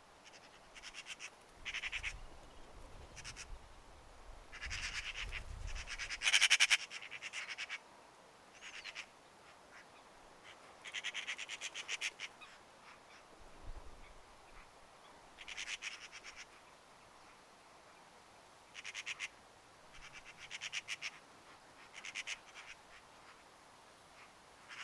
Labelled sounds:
Eurasian Magpie (Pica pica)
- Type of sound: call